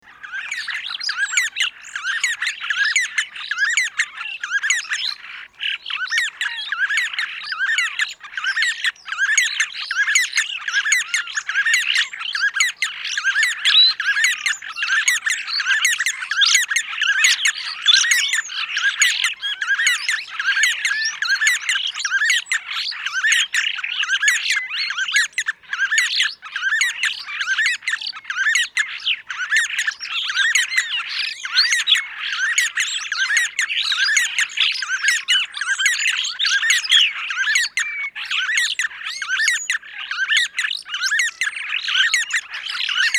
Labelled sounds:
D'Arnaud's Barbet (Trachyphonus darnaudii)
- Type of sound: song
- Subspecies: boehmi
- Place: Negele - Soda Road, 11 km west of Hudet, Ethiopia
- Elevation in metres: 850
- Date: 2015-01-05 09:30
- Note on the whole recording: song duet from the same pair as in XC244606, in response to playback